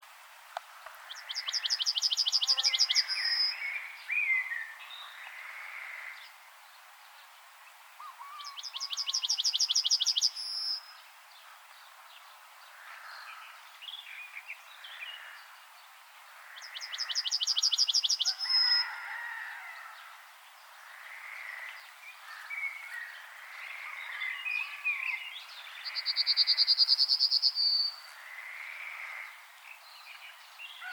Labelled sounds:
Yellowhammer (Emberiza citrinella)
- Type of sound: song
- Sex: male
- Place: Siciarz, Gmina Siemiątkowo, Żuromin County, Masovian Voivodeship, Poland
- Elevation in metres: 110
- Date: 2013-05-22 13:30